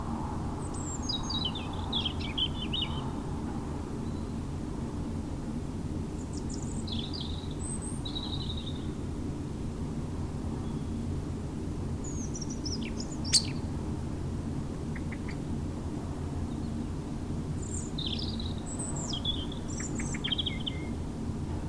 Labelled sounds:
European Robin (Erithacus rubecula)
- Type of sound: song
- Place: Loosbroek, Bernheze, Noord-Brabant, Netherlands
- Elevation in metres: 10
- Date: 2021-05-01 21:36